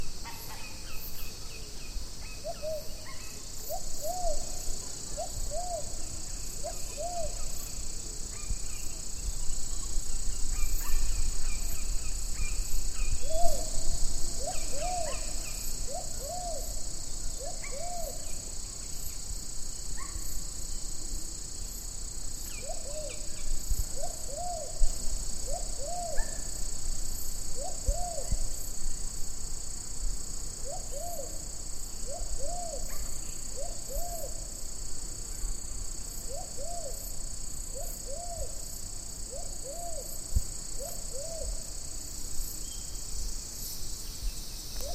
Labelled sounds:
Great Cuckoo-Dove (Reinwardtoena reinwardti)
- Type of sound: song
- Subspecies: reinwardti
- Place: Jalan Logging Besar, East Morotai, Morotai Island, North Maluku, Indonesia
- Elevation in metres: 820
- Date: 2014-07-06 13:14
- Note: Same bird as XC195358. At the edge of logged / primary forest